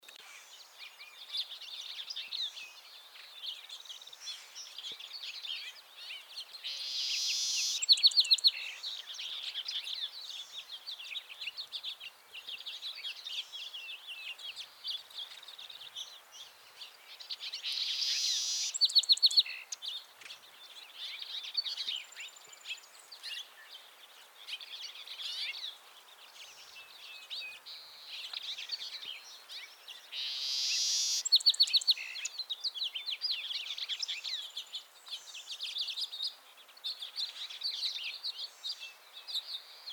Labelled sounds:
Song Sparrow (Melospiza melodia)
- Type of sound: song
- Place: Mision San Fernando, Mexico
- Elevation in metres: 400
- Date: 2006-05-07